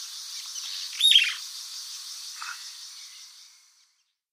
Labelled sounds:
Scaled Woodcreeper (Lepidocolaptes squamatus)
- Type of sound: call
- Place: Carmo road, Rio de Janeiro, Brazil
- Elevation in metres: 320
- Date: 2015-09-30 11:00